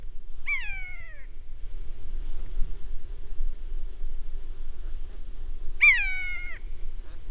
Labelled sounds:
Common Buzzard (Buteo buteo)
- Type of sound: flight call
- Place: Arrondissement de Dinant (near Beauraing), Namur, Wallonia, Belgium
- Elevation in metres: 380
- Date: 2023-09-30 15:00